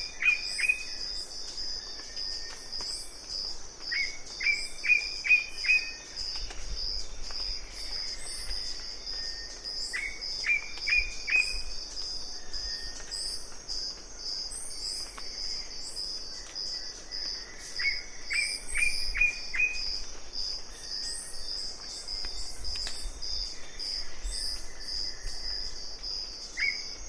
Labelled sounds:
Black Antbird (Cercomacroides serva)
- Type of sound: song